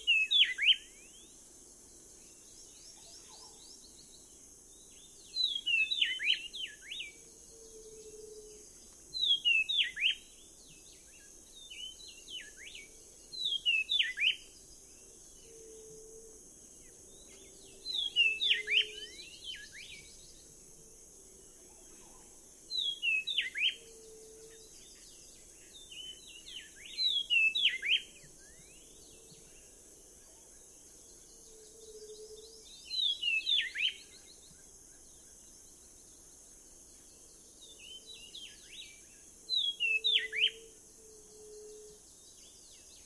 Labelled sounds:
Spot-breasted Wren (Pheugopedius maculipectus)
- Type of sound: song